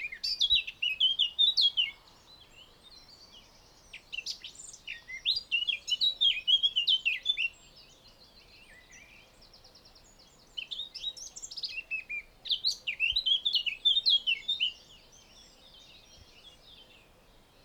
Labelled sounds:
Eurasian Blackcap (Sylvia atricapilla)
- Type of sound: song